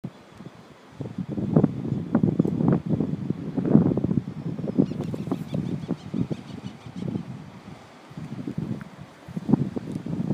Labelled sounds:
Eleonora's Falcon (Falco eleonorae)
- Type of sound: call
- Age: juvenile
- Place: Lampedusa, Sicily, Italy
- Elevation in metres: 20
- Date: 2017-10-27 11:00
- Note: BEHAVIOUR: the bird (Icy) was chasing a YLG near the cliffs which host the colony